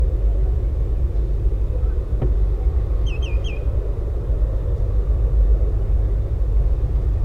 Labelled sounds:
Common Greenshank (Tringa nebularia)
- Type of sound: nocturnal flight call
- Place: Devesa de L'Albufera, Valencia, Spain
- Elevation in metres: 0
- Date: 2022-07-22 23:00